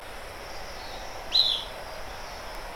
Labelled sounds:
Northern Scrub Flycatcher (Sublegatus arenarum)
- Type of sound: song?
- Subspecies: glaber
- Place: Morrocoy NP, Falcon 0 -, Venezuela
- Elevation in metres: 100
- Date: 2000-08-08 07:00